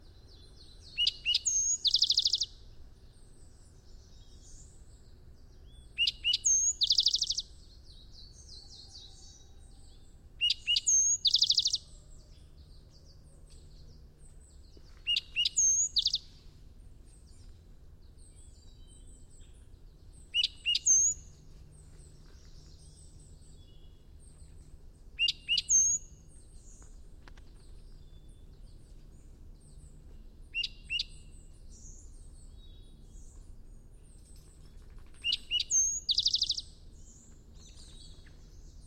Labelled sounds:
Spotted Towhee (Pipilo maculatus)
- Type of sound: song
- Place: Mex DF entrance Desierto de los Leones, Mexico
- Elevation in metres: 2900
- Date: 2015-06-15 09:00